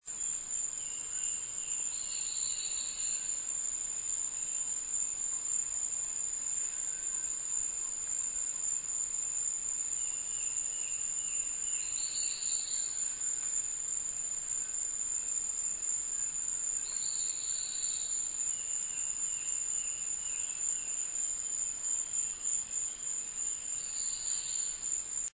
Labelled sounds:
Tiny Hawk (Accipiter superciliosus)
- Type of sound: song
- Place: Manaus, Amazonas, Brazil
- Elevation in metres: 140
- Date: 2011-07-09 09:00